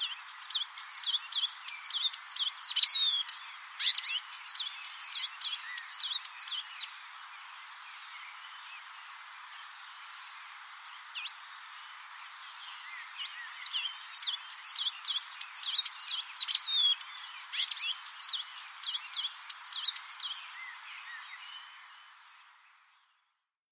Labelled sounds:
Blue-grey Tanager (Thraupis episcopus)
- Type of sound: song